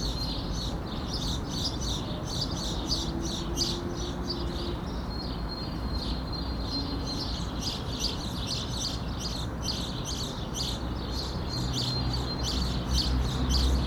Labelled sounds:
House Sparrow (Passer domesticus)
- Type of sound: song